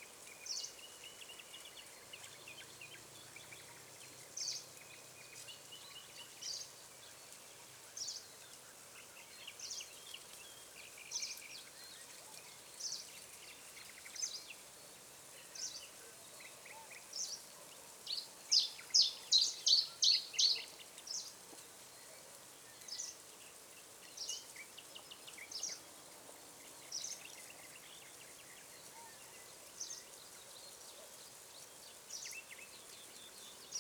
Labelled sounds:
Common Chiffchaff (Phylloscopus collybita)
- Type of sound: song